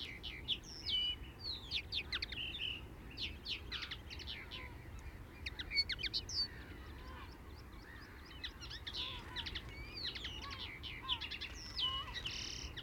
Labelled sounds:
Common Linnet (Linaria cannabina)